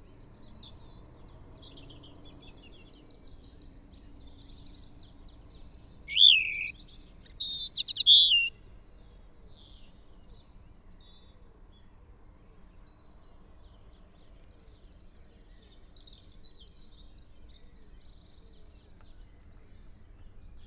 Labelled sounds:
European Robin (Erithacus rubecula)
- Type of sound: song